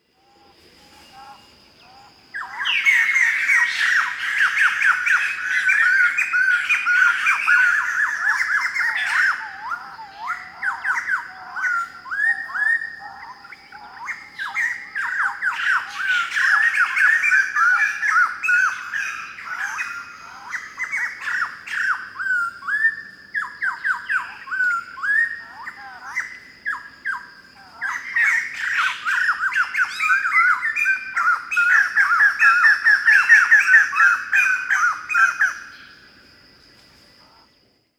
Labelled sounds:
White-crested Laughingthrush (Garrulax leucolophus)
- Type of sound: song
- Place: Radar Station Road, Khao Yai National Park, Thailand
- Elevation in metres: 750
- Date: 2016-04-26 07:00
- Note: At least three birds singing